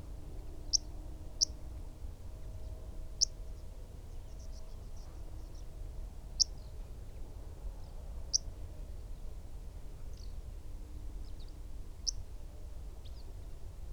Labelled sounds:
Corn Bunting (Emberiza calandra)